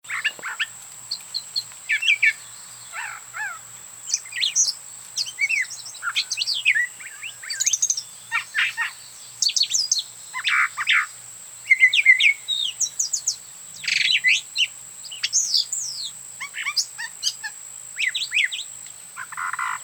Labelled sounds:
Brown Thrasher (Toxostoma rufum)
- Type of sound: song
- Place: Tama (near Burlington), Des Moines, Iowa, United States
- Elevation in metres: 220
- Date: 2018-07-17 17:00
- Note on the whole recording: Singing softly in hedgerow with another individual hopping around nearby in same bush, about 10ft away